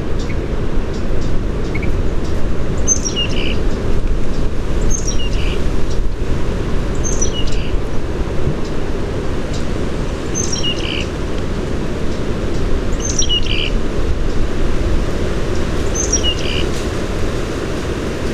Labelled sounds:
Carolina Chickadee (Poecile carolinensis)